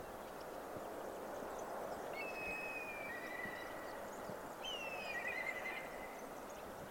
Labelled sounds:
Black Kite (Milvus migrans)
- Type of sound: song
- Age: adult
- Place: Ribera d'Ebre (near Riba-roja d'Ebre), Tarragona, Catalonia, Spain
- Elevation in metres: 40
- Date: 2023-04-20 11:30